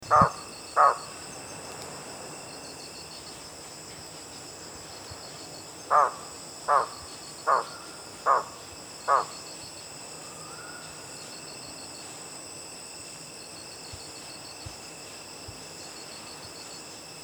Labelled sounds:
Moluccan Scops Owl (Otus magicus)
- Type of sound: call
- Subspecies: tempestatis
- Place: Wetar, east of Naumatong Village, Lesser Sundas, Indonesia
- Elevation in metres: 20
- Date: 2013-10-22 18:59
- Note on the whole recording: This taxon is distinctively different from others presently included in Otus magicus and a likely future split as Wetar Scops Owl